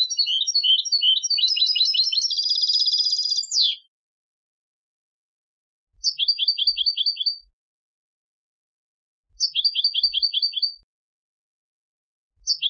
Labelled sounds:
European Goldfinch (Carduelis carduelis)
- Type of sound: song